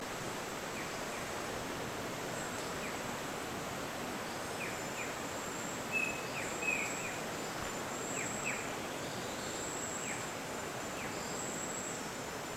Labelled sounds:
Black-chested Jay (Cyanocorax affinis)
- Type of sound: call
- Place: La Chocoana, Guachalito, Nuquí, Chocó, Colombia
- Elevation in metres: 30
- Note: In forest, within an hour of dawn